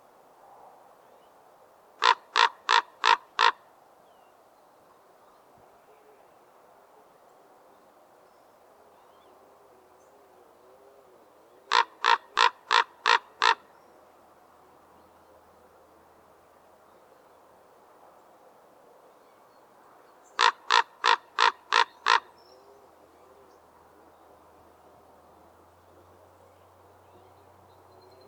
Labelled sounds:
Northern Raven (Corvus corax)